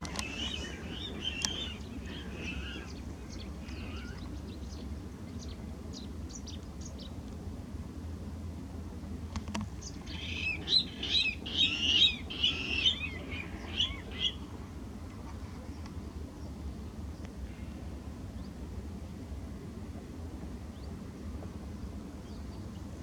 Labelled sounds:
Water Rail (Rallus aquaticus)
- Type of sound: call
- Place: Oued Seguen, Teleghma, Wilaya de Mila, Algeria
- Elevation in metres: 700
- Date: 2019-12-08 11:06